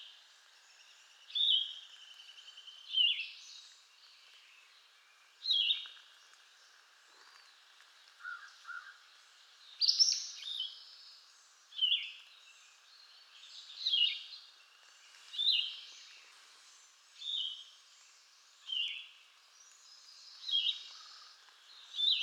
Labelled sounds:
Yellow-throated Vireo (Vireo flavifrons)
- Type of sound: song